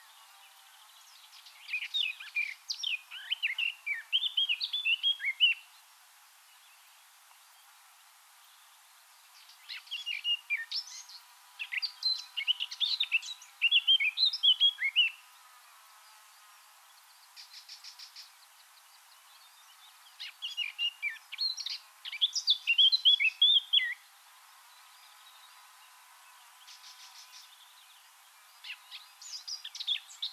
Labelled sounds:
Eurasian Blackcap (Sylvia atricapilla)
- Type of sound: song
- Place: Arbus, Provincia del Medio Campidano, Sardegna, Italy
- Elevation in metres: 100
- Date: 2017-05-12 09:30